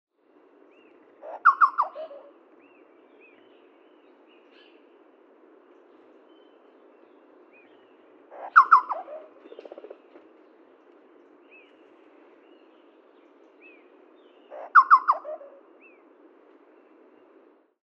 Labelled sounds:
Chucao Tapaculo (Scelorchilus rubecula)
- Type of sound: song
- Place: Termas de Chillan, VIII Región, Chile
- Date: 2018-12-02 07:30